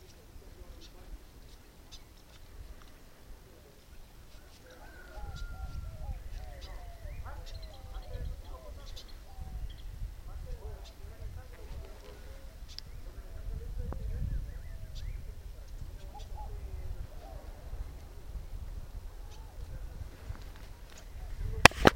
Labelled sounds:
Black-headed Siskin (Spinus notatus)
- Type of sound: call